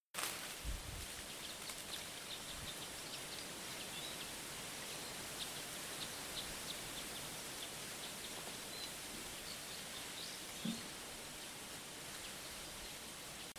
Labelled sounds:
Red Crossbill (Loxia curvirostra)
- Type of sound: call
- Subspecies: balearica
- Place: Serra de Tramuntana (near Esporles), Illes Balears, Illes Balears, Spain
- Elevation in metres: 260
- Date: 2004-09-08 13:00
- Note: Many in surrounding pinewoods, arriving to drink at spring